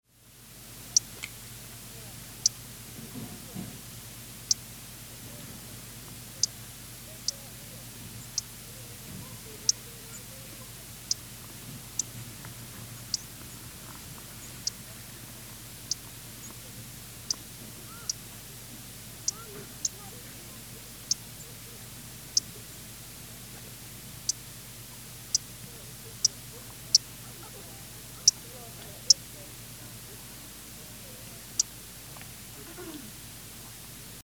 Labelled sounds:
MacGillivray's Warbler (Geothlypis tolmiei)
- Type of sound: call
- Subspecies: tolmiei
- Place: Washington: Mt Rainier NP: Sunrise, United States
- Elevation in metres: 1900
- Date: 2018-08-19 19:30